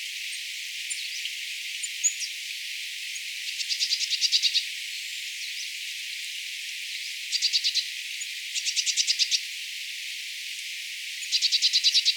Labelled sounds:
Willow Tit (Poecile montanus)